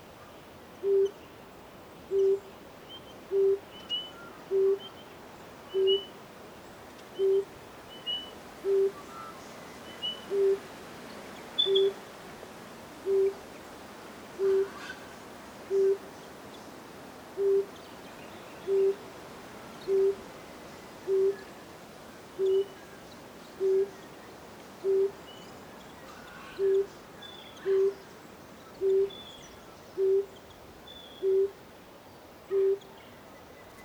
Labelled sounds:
Brush Bronzewing (Phaps elegans)
- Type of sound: song